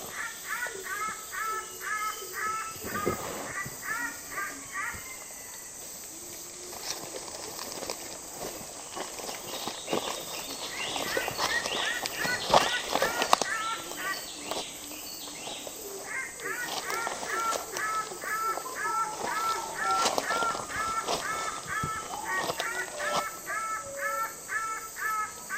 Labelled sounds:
King Bird-of-paradise (Cicinnurus regius)
- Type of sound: call